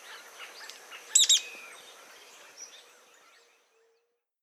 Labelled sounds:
Mouse-colored Tyrannulet (Phaeomyias murina)
- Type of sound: call
- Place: Mana Dulce, Cundinamarca, Colombia
- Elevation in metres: 380
- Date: 2018-07-23 08:30